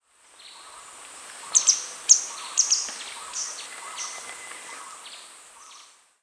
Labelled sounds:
Grey Wagtail (Motacilla cinerea)
- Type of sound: call
- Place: Doi Pha Hom Pok National Park (Doi Lang East), Thailand
- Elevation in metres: 1800
- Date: 2019-02-19 08:30